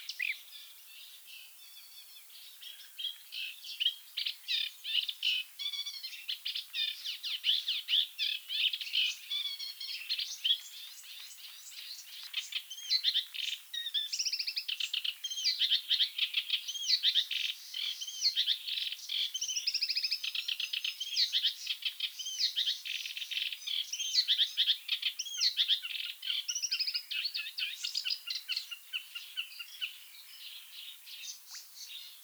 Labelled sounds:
Marsh Warbler (Acrocephalus palustris)